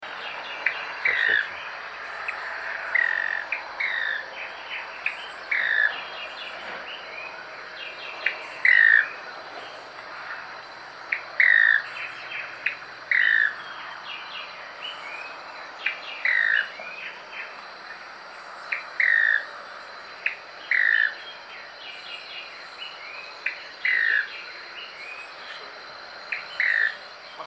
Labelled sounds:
Slaty-headed Tody-Flycatcher (Poecilotriccus sylvia)
- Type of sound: call
- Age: adult
- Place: Caracaraí, Roraima, Brazil
- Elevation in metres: 50
- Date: 2022-01-10 06:17